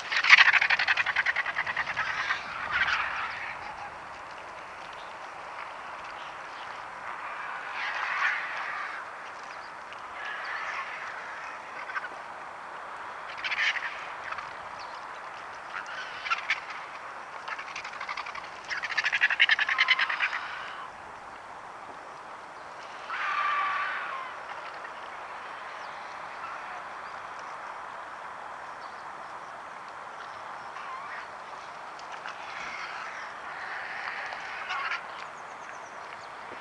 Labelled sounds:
Griffon Vulture (Gyps fulvus)
- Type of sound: call